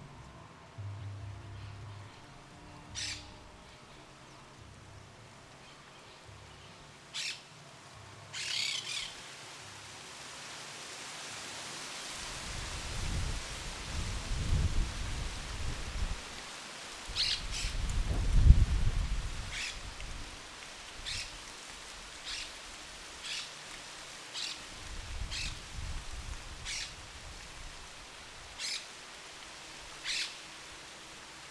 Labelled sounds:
Monk Parakeet (Myiopsitta monachus)
- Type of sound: call